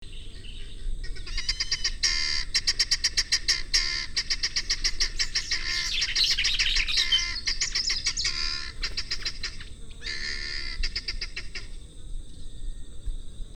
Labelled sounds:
Helmeted Guineafowl (Numida meleagris)
- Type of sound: song
- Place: Vohibinany, Toamasina, Madagascar
- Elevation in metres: 30
- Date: 2010-11-25 07:00